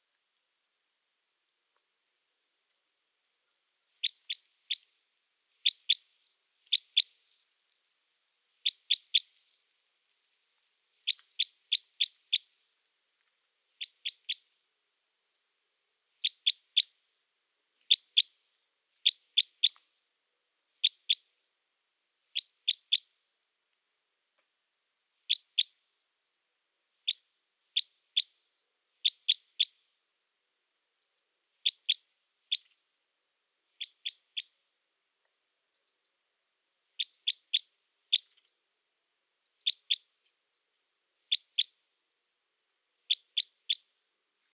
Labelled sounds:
Red Crossbill (Loxia curvirostra)
- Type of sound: call